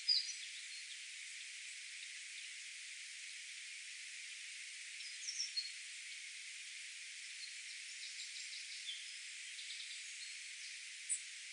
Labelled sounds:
Eurasian Wren (Troglodytes troglodytes)
- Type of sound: song